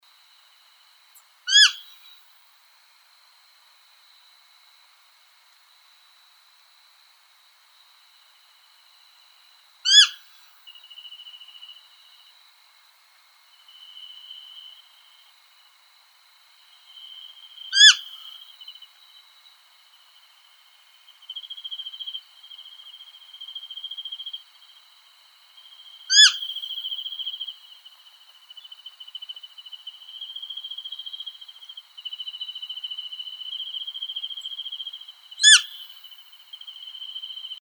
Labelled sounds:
Stygian Owl (Asio stygius)
- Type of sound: call
- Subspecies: robustus
- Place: RNA Arrierito Anioqueño, Colombia
- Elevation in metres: 1600
- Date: 2013-03-19